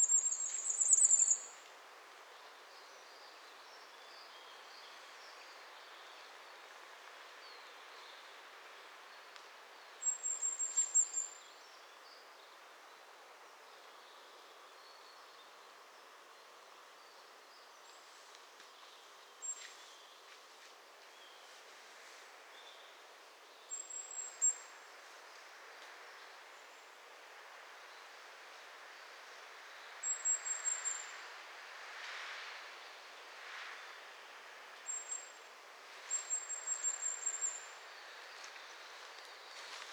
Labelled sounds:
Common Firecrest (Regulus ignicapilla)